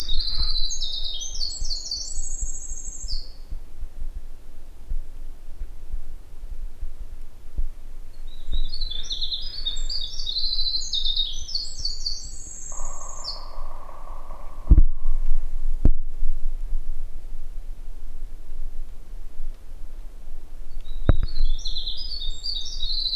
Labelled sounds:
Winter Wren (Troglodytes hiemalis)
- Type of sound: song
- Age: adult
- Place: Nahma Township (south of Ogontz Bay boat launch), Delta County, Michigan, United States
- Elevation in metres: 200
- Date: 2021-04-23 10:30
- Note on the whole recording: Unmodified recording. This is the recording made immediately after XC746234. Stopped car and started recording when I heard Winter Wren singing from dense dark conifer woods. Pileated Woodpecker seen landing in area and its drumming can be heard in the background. Damp ground with a lot of fallen trunks and branches. This recording has only six songs, but the static that was heard on the previous recording has stopped. The songs are a little different from those on XC746234 by having a final lower pitched chip note. Perhaps this bird is the one that was making the distant reply to the first bird, or possibly the mate of the first. I put both of these recordings on Xeno-canto after recording XC745999 on 8/30/22, which may have been a migratory bird, a juvenile, or the song of an adult bird in the late summer season. XC745999 was recorded farther north in Delta County near Bark River